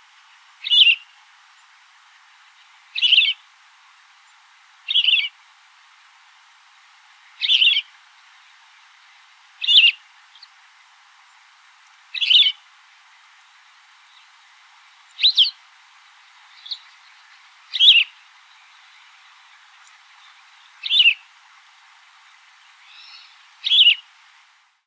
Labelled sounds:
Cassin's Finch (Haemorhous cassinii)
- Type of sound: Call